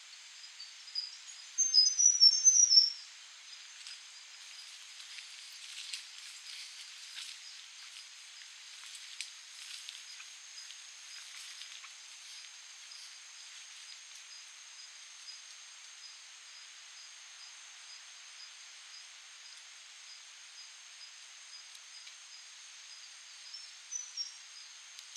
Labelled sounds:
Grey Fantail (Rhipidura albiscapa)
- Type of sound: song